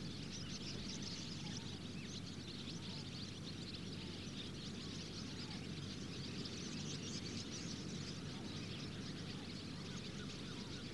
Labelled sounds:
Barn Swallow (Hirundo rustica)
- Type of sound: call